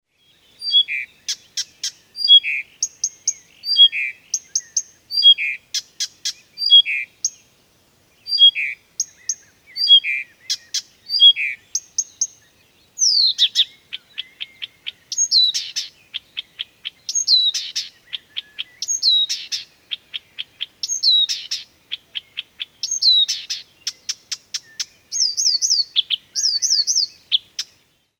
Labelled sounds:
Blyth's Reed Warbler (Acrocephalus dumetorum)
- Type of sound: song
- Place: Luunja Parish, Tartu County, Estonia
- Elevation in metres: 60
- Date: 2002-06-05 03:00
- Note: Bushes on a clearing